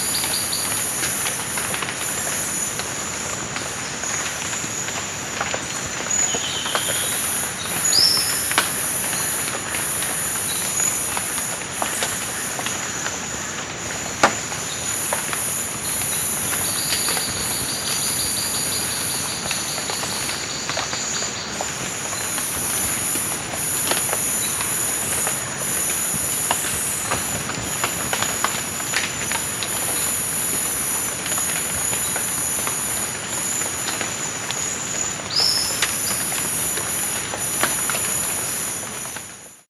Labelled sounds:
Northern Tufted Flycatcher (Mitrephanes phaeocercus)
- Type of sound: song